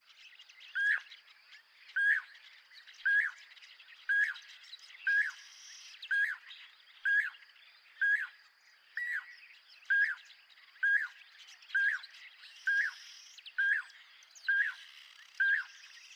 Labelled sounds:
Levaillant's Cuckoo (Clamator levaillantii)
- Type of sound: song
- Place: Station de recherche de SOTUBA, Bamako, Mali
- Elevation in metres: 320
- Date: 2015-10-03 10:00
- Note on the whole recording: Landed just above me in a tree before it started singing; wind noise partially filtered out; some notes missing in this cut